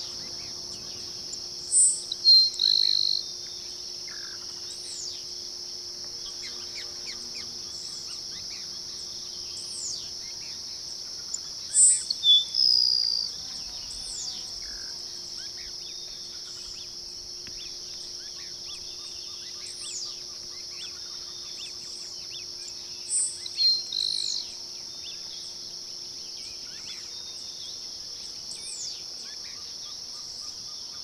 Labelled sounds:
Grassland Sparrow (Ammodramus humeralis)
- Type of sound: song